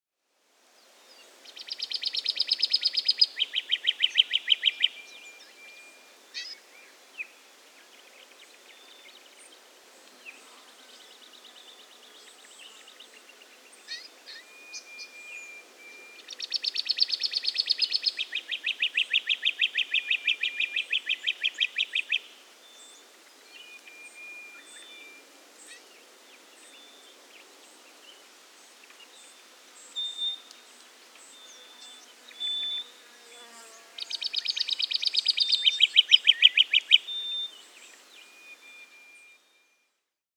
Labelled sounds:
White-winged Triller (Lalage tricolor)
- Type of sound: song
- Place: Nombinnie Nature Reserve, New South Wales, Australia
- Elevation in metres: 160
- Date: 2021-10-08 09:30